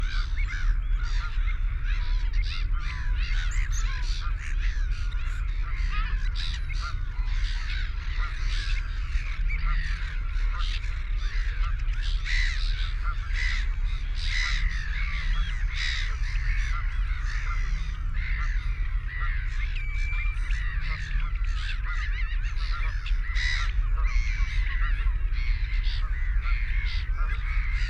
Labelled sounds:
Black-headed Gull (Chroicocephalus ridibundus)
- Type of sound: call
- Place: Suffolk Coastal District, Suffolk, England, United Kingdom
- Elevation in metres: 0
- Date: 2004-04-04 05:19
- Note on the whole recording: Black-headed gull calls soundscape ... Belpers Lagoon ... RSPB Havergate Island ... not filtered ... parabolic ... background noise ... time edited